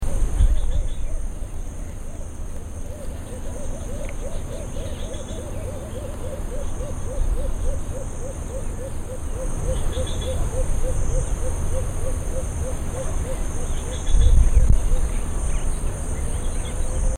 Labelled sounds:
Palau Fruit Dove (Ptilinopus pelewensis)
- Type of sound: song
- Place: Ngarmeduu Bay Conservation Area, Koror, Palau
- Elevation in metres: 10